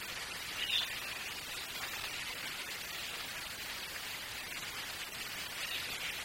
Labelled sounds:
Cinereous Bulbul (Hemixos cinereus)
- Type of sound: call
- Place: Paya Maga, Sarawak, Borneo, Malaysia
- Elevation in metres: 900
- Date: 2015-04-01 14:00